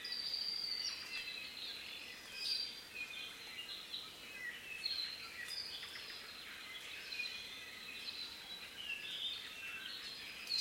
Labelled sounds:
Hawaii Creeper (Loxops mana)